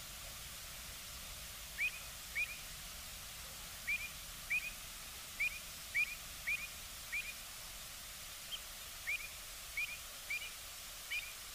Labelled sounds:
Pied Avocet (Recurvirostra avosetta)